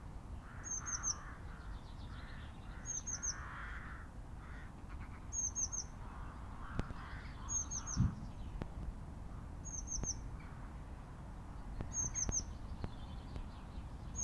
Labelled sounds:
Eurasian Blue Tit (Cyanistes caeruleus)
- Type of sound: call
- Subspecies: obscurus
- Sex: male
- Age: adult
- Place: Ryedale District, (near Helperthorpe), North Yorkshire, England, United Kingdom
- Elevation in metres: 80
- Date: 2020-02-26 07:26
- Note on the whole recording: Blue tit call ... pre-amped mics in SASS to LS 14 ... not filtered ... background noise ... taken from extended recording ... some mic interference